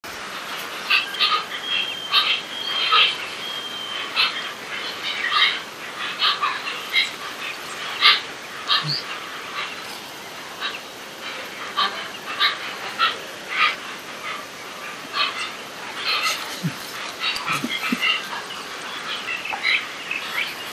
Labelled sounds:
Hoatzin (Opisthocomus hoazin)
- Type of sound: song
- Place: Fundação Bradesco, Formoso do Araguaia, Tocantins, Brazil
- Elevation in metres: 200
- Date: 2018-10-26 18:12